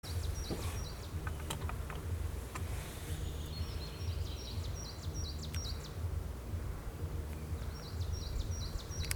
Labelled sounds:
Coal Tit (Periparus ater)
- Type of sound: call
- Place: Fano, Provincia di Pesaro e Urbino, Marche, Italy
- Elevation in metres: 20
- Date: 2017-05-02 13:30
- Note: in a wood near a river